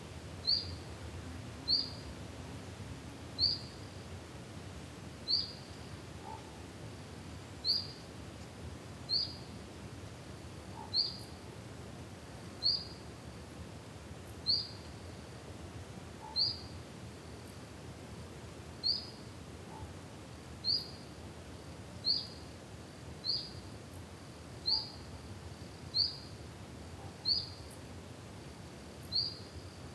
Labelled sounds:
Common Chiffchaff (Phylloscopus collybita)